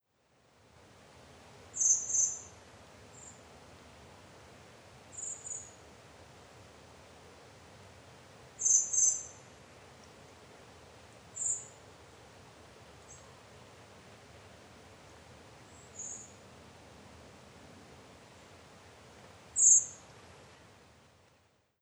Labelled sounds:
Common Blackbird (Turdus merula)
- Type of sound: nocturnal flight call
- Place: Häggnäs, Vindeln Municipality, Västerbottens län, Sweden
- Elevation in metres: 130
- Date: 2021-10-11 05:00